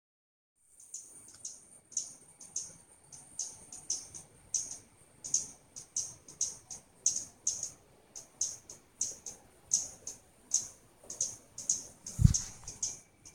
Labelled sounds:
Nilgiri Flowerpecker (Dicaeum concolor)
- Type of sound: call, no
- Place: Kavum Junction Bus Stop (near Thalanadu), Kottayam, Kerala, India
- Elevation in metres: 300
- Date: 2019-08-20 10:43
- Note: rainy morning